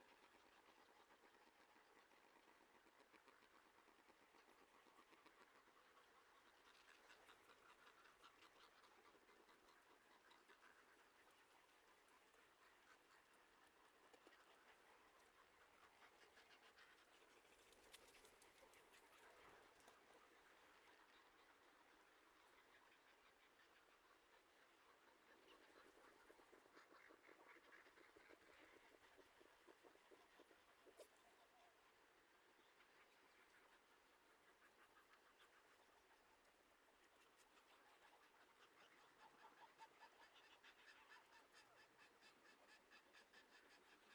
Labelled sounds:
Antarctic Petrel (Thalassoica antarctica)